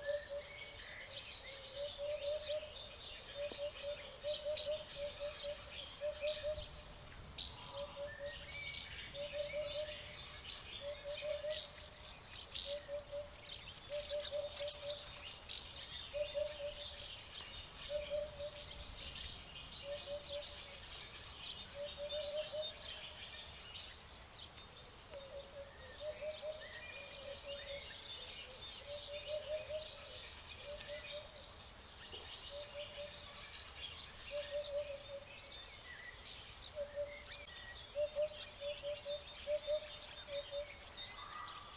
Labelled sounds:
Eurasian Hoopoe (Upupa epops)
- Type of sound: song